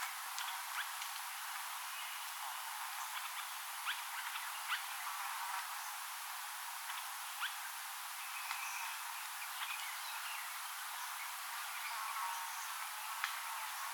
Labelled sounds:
Dark-capped Bulbul (Pycnonotus tricolor)